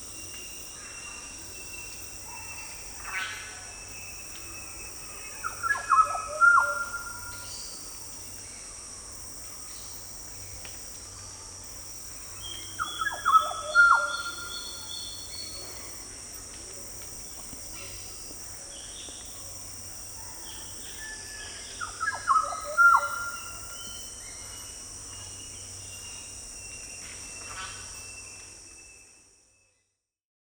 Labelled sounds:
Brown Oriole (Oriolus szalayi)
- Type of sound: song